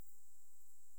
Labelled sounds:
Dark Bush-cricket (Pholidoptera griseoaptera)
- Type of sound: calling song
- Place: Vaals, Vijlen, Groenenweg, Netherlands
- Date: 2017-09-16 23:30